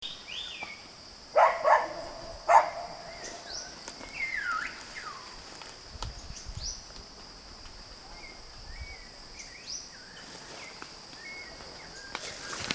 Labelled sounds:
White-winged Tanager (Piranga leucoptera)
- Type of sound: call
- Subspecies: leucoptera
- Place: Parque Nacional La Muralla, Olancho, Honduras
- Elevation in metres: 900
- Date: 2016-07-28 11:30